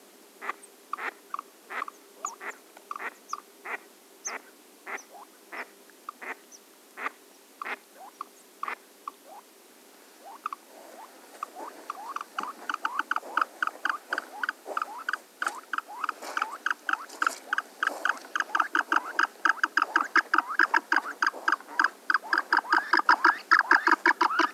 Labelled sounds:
Andean Goose (Chloephaga melanoptera)